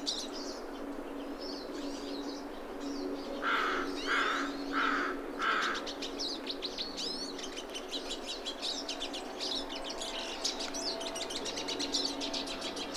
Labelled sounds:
Pine Siskin (Spinus pinus)